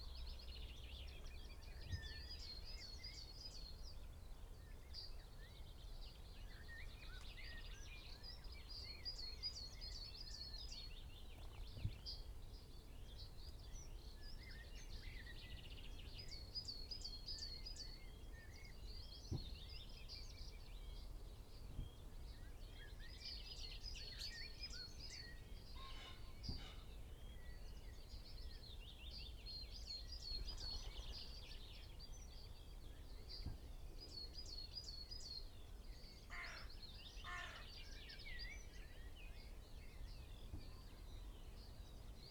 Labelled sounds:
Willow Warbler (Phylloscopus trochilus)
- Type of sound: song